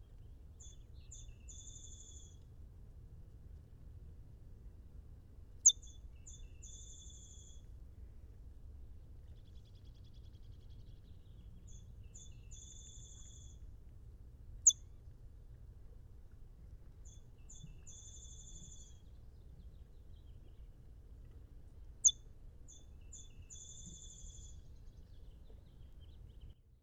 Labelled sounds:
Rufous-winged Sparrow (Peucaea carpalis)
- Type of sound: song